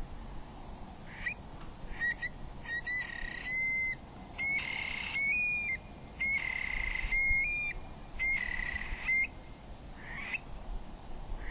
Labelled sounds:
Eurasian Stone-curlew (Burhinus oedicnemus)
- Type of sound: call
- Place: Altamura, Città Metropolitana di Bari, Puglia, Italy
- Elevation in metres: 460
- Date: 2019-04-27 19:30